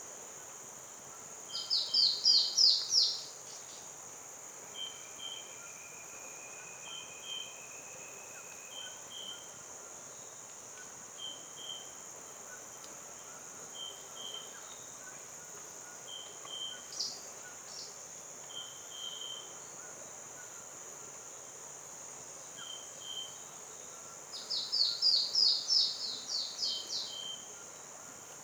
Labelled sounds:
Black-throated Antbird (Myrmophylax atrothorax)
- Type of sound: song
- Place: Manacapuru, Amazonas, Brazil
- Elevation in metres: 40
- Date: 2019-08-13 07:30